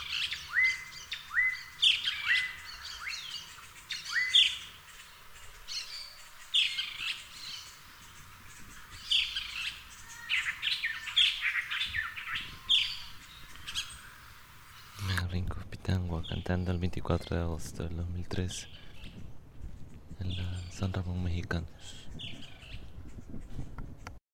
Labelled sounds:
Boat-billed Flycatcher (Megarynchus pitangua)
- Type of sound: call